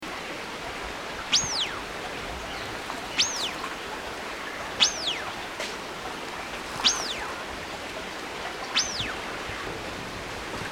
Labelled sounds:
Bare-faced Curassow (Crax fasciolata)
- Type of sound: call
- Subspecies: pinima
- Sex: male
- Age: adult
- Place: Reserva Biologica do Gurupi, Brazil
- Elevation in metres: 190
- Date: 2019-12-03 07:00